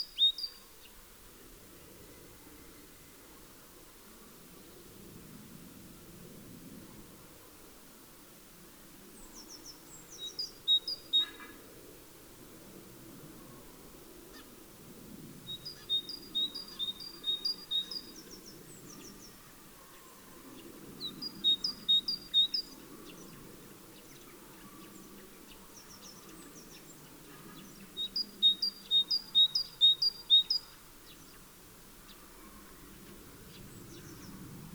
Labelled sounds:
Great Tit (Parus major)
- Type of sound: song